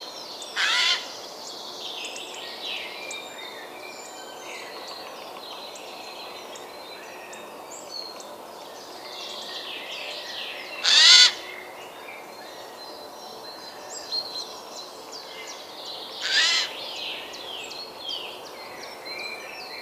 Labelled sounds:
Eurasian Jay (Garrulus glandarius)
- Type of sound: call
- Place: Siebentischwald, Augsburg, Bavarian Swabia, Bavaria, Germany
- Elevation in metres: 500
- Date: 2014-03-30 09:00